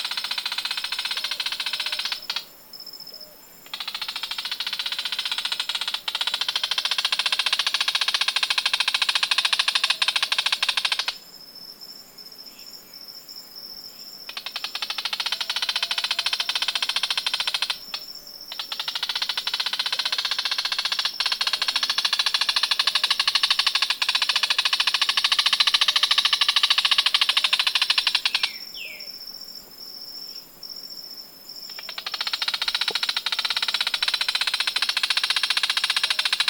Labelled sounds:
Planalto Foliage-gleaner (Syndactyla dimidiata)
- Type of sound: canto
- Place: Mata do Lobo, Brazil
- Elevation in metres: 850
- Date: 2018-04-03 17:00